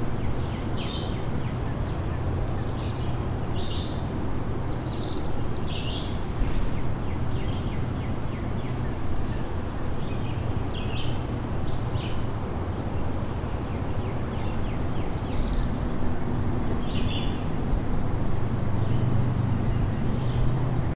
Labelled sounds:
Northern Parula (Setophaga americana)
- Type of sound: song